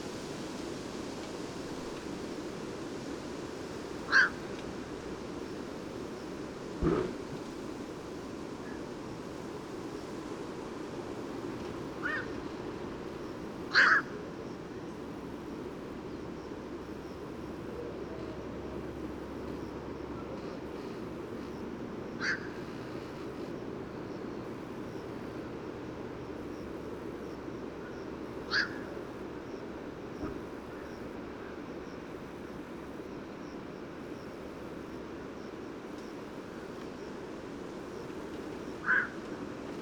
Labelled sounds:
Black-crowned Night Heron (Nycticorax nycticorax)
- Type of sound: call